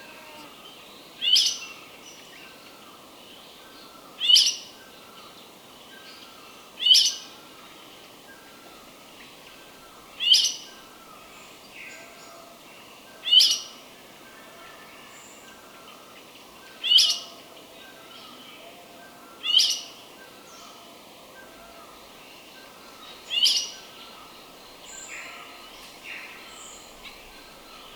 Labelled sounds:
Olive Bulbul (Iole viridescens)